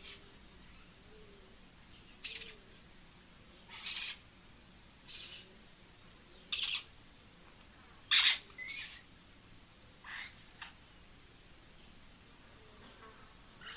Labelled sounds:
Lesser Kestrel (Falco naumanni)